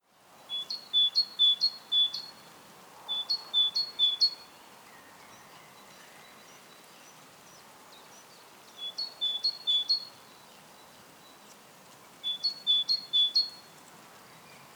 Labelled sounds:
Great Tit (Parus major)
- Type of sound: song
- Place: Souel, Tarn, Occitanie, France
- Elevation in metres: 220
- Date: 2017-03-26 18:50